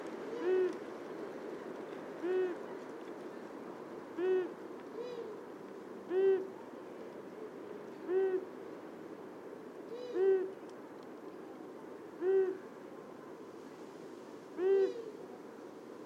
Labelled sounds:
Long-eared Owl (Asio otus)
- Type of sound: call
- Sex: female, male
- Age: adult
- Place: Wageningen, Wageningen, Gelderland, Netherlands
- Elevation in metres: 10
- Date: 2020-03-29 21:00
- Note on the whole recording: Recording filtered at 300 Hz. Probably a female (higher pitch) in nest (old Magpie nest) and a male (lower pitch, more frequent). Recording extracted from a longer recording where the male and the female performed courtship flights with noisy wing clapping or called from perches. Birds reunite at sunset; female often calls from nest site